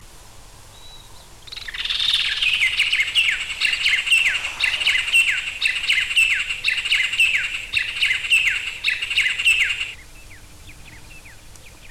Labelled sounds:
White-rumped Tanager (Cypsnagra hirundinacea)
- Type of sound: duet
- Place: Chapada dos Guimaraes, Mato Grosso, Brazil
- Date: 2005-07-20 07:30
- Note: ID certainty 100%. (Archiv. tape 371 side B track 35 seq. B)